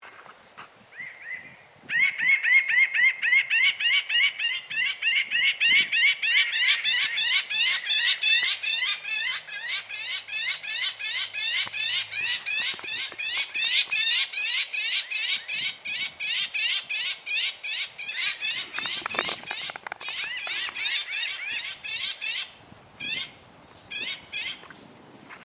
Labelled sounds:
Pinyon Jay (Gymnorhinus cyanocephalus)
- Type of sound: call
- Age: adult, juvenile
- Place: Sierra Nevada (near Markleeville), Alpine County, California, United States
- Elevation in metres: 2100
- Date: 2020-06-19 11:30
- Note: Juvenile begging, about 20m away in pine forest